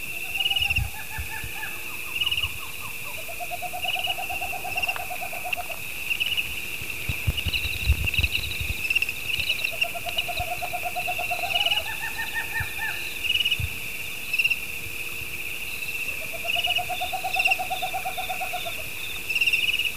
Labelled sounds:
Koepcke's Screech Owl (Megascops koepckeae)
- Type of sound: song